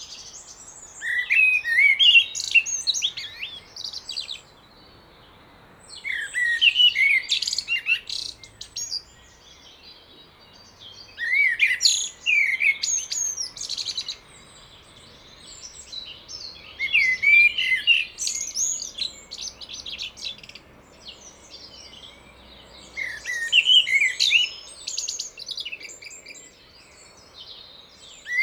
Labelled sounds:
Common Blackbird (Turdus merula)